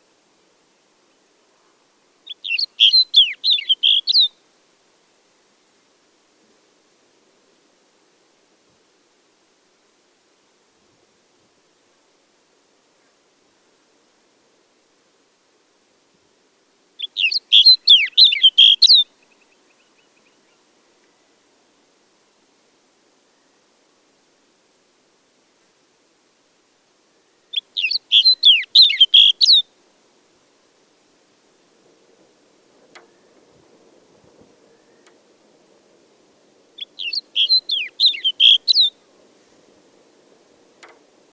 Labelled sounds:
Snow Bunting (Plectrophenax nivalis)
- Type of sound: song